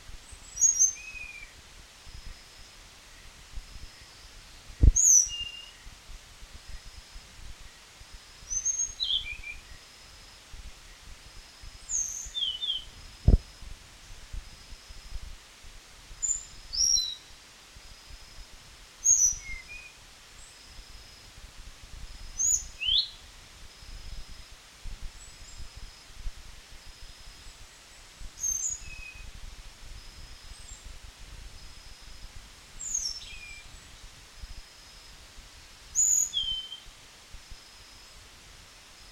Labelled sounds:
Sunda Blue Flycatcher (Cyornis caerulatus)